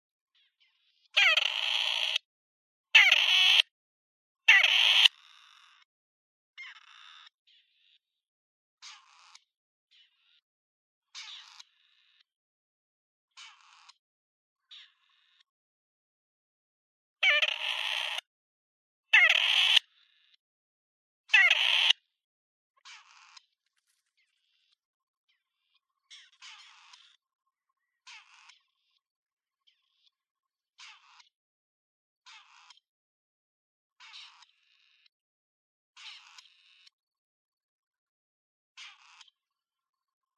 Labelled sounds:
Grey Partridge (Perdix perdix)
- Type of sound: call, song
- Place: Powiat łowicki, województwo łódzkie, Poland
- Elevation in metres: 80
- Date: 2019-05-23 20:00
- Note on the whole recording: some kind of lek place